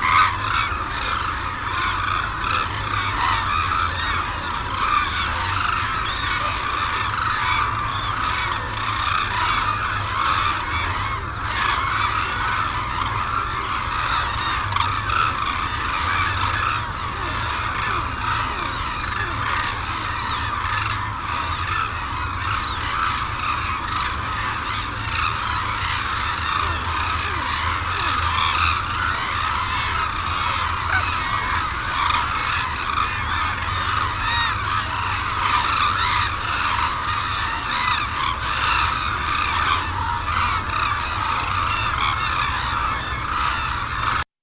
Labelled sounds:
Hooded Crane (Grus monacha)